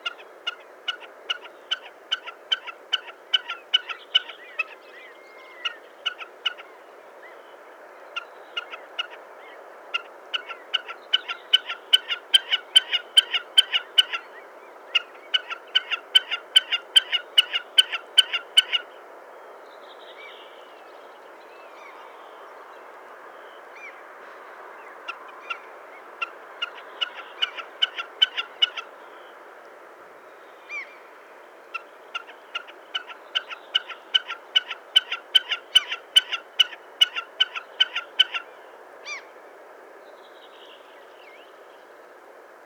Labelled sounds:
Common Snipe (Gallinago gallinago)
- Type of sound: call